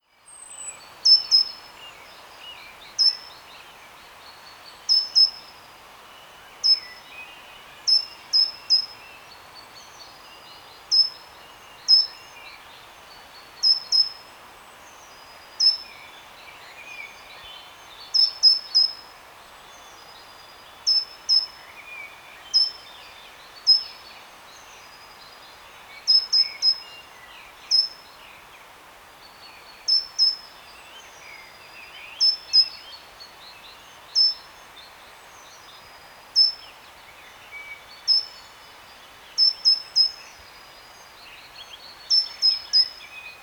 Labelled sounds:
Great Tit (Parus major)
- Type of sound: call, imitation
- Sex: male
- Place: Tychy, Tychy, śląskie, Poland
- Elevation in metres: 260
- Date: 2019-03-13 17:30
- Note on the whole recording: The same bird as XC461646 . Mixed forest, high pass filter 1400 Hz, ZOOM H1n